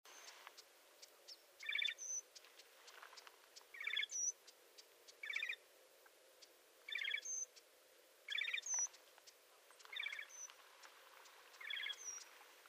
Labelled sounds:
Loggerhead Shrike (Lanius ludovicianus)
- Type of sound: song
- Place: San Bernardino National Wildlife Refuge, Cochise County, Arizona, United States
- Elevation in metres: 1100
- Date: 2014-01-30 07:41
- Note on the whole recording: first recording of three of this individual; does not breed at this location (wintering); singing from a mesquite in open, grassy area